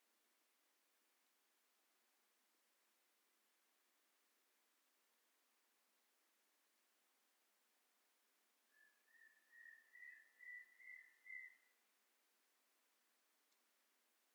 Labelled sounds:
Golden Pheasant (Chrysolophus pictus)
- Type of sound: call